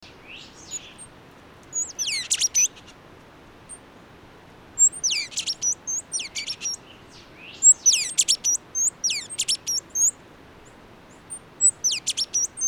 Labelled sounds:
Cochabamba Mountain Finch (Poospiza garleppi)
- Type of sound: call, song
- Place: Middle Cerro Tunari, Cochabamba dept., Bolivia
- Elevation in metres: 3400
- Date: 2013-08-21 08:45
- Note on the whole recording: song and calls in response to playback from the same pair as in XC146825